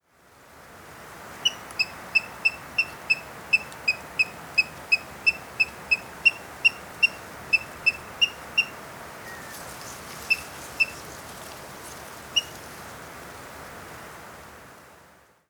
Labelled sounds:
Water Rail (Rallus aquaticus)
- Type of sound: call
- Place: Luz de Tavira, Tavira, Faro, Portugal
- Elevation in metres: 0
- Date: 2020-01-16 15:10